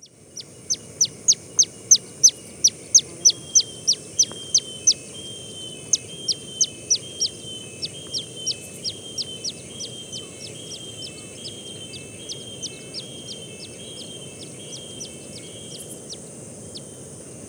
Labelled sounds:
Chapman's Swift (Chaetura chapmani)
- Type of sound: flight call
- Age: adult
- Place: Machadinho d'Oeste, Rondônia, Brazil
- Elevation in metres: 120
- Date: 2023-09-24 07:00